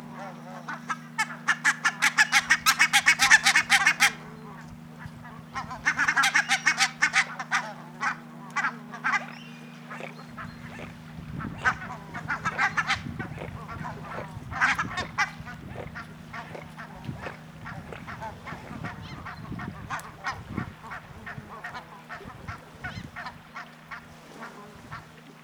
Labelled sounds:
Barnacle Goose (Branta leucopsis)
- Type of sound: call
- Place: Ruissalo, Turku, Southwest Finland, Finland
- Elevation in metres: 0
- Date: 2023-05-06 13:30